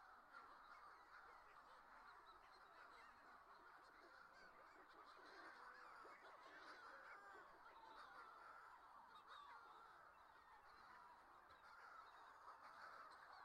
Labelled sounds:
Manx Shearwater (Puffinus puffinus)